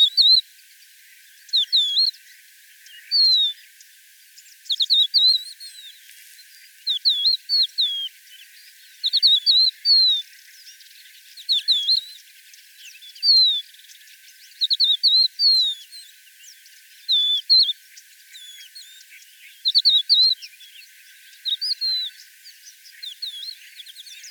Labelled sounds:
Crested Lark (Galerida cristata)
- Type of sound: song